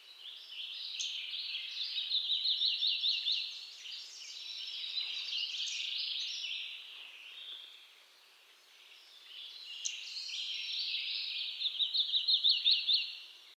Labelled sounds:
Painted Whitestart (Myioborus pictus)